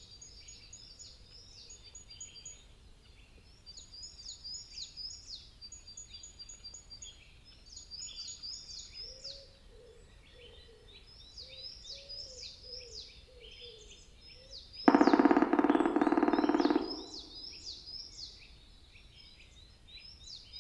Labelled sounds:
Black Woodpecker (Dryocopus martius)